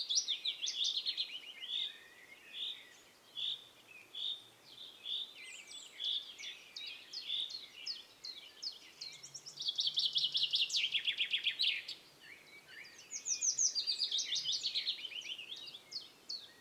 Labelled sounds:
Common Chaffinch (Fringilla coelebs)
- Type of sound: song